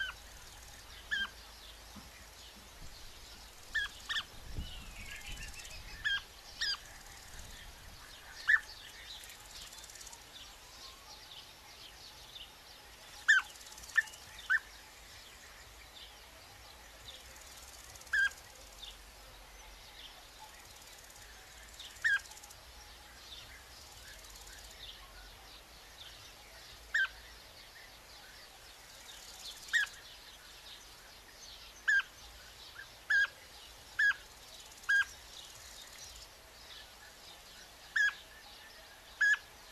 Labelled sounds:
European Bee-eater (Merops apiaster)